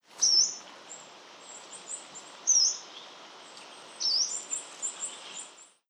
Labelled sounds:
Yellow-browed Warbler (Phylloscopus inornatus)
- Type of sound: call
- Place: Holmögadd, Västerbottens län, Sweden
- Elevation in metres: 0
- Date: 2022-09-25 09:00